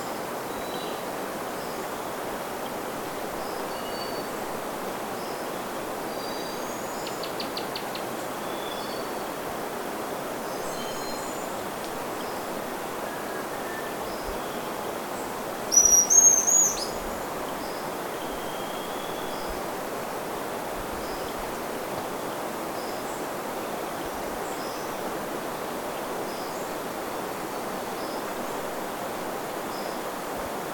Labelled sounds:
Bronze-olive Pygmy Tyrant (Pseudotriccus pelzelni)
- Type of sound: song